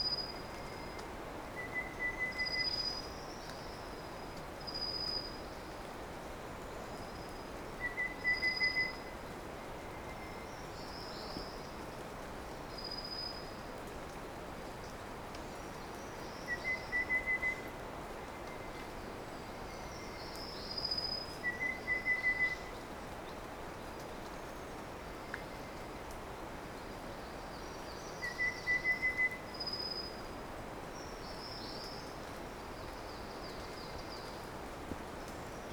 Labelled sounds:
Rufous-faced Warbler (Abroscopus albogularis)
- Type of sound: song